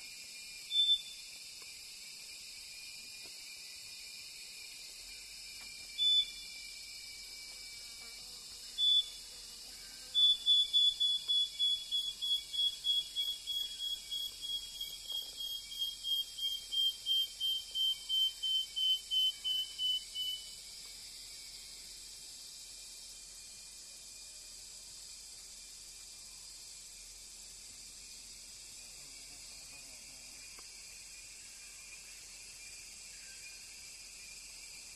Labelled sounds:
Wing-banded Wren (Microcerculus bambla)
- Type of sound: song